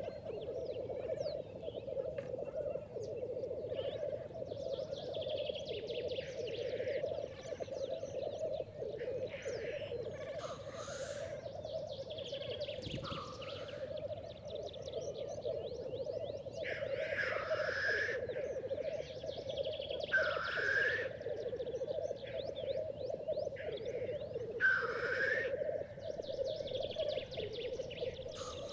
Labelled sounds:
Black Grouse (Lyrurus tetrix)
- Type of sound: ‘rookooing’ and hissing plus wing flapping